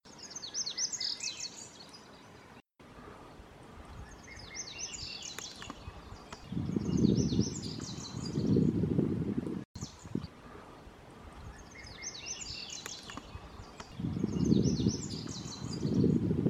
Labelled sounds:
Lazuli Bunting (Passerina amoena)
- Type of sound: song
- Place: Pescadero, San Mateo County, California, United States
- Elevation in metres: 50
- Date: 2020-05-27 11:30
- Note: Unsure of ID. Any help would be appreciated